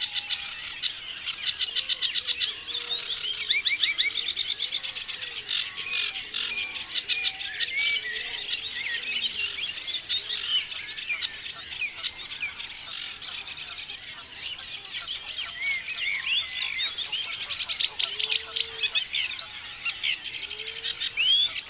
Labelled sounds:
Sedge Warbler (Acrocephalus schoenobaenus)